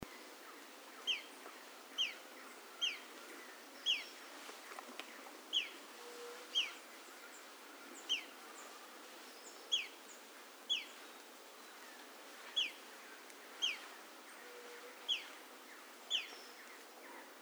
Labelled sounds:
Pale-tipped Inezia (Inezia caudata)
- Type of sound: call
- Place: Hato Pinero, Laguna Grande, Cojedes, Venezuela
- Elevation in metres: 70
- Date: 2008-01-26 08:30